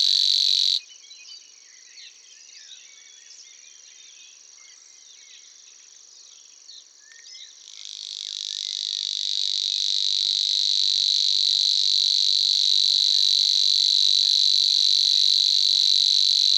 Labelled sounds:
Savi's Warbler (Locustella luscinioides)
- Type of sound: song